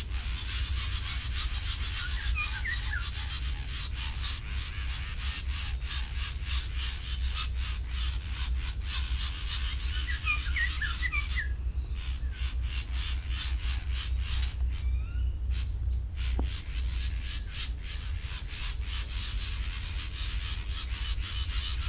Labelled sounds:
Red-throated Ant Tanager (Habia fuscicauda)